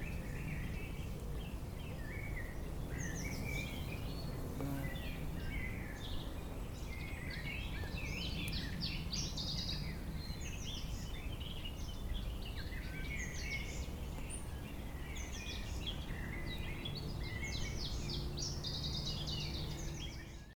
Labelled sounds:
Iberian Chiffchaff (Phylloscopus ibericus)
- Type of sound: song